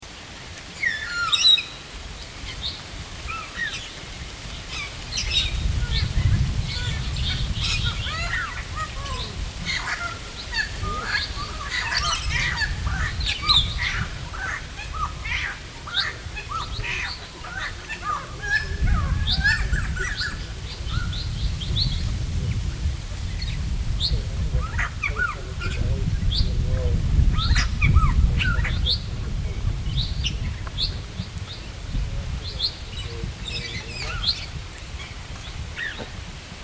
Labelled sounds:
Silver-crowned Friarbird (Philemon argenticeps)
- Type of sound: call, song
- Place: Edith, Victoria Daly Region, Northern Territory, Australia
- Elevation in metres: 140
- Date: 2023-08-14 07:48
- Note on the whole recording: Open woodland between Pine Creek and Edith; the birds were seen but not at time of recording